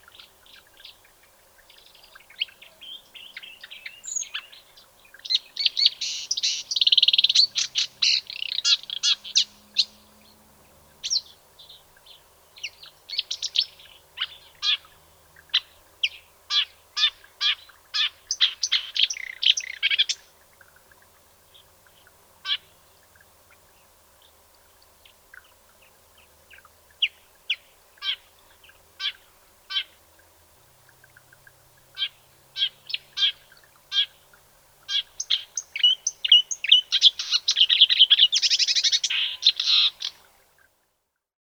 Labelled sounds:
Marsh Warbler (Acrocephalus palustris)
- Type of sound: song